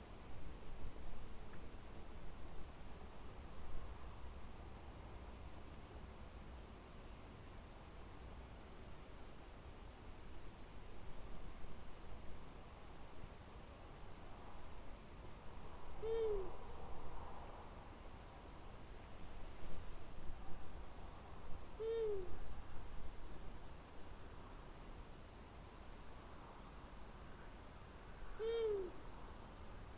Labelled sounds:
Long-eared Owl (Asio otus)
- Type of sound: song